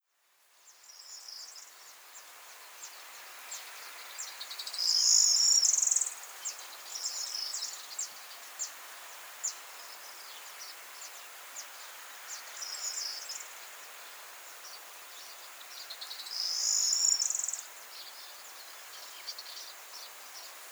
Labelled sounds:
Corn Bunting (Emberiza calandra)
- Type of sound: song
- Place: Sentina Natural Regional Reserve, San Benedetto del Tronto, AP, Italy
- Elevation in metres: 0
- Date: 2018-05-14 14:00
- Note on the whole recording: Singing from the top of a bush in a coastal meadow